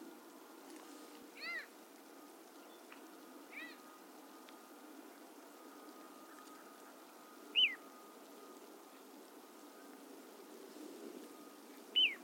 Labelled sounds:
Little Ringed Plover (Charadrius dubius)
- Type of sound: call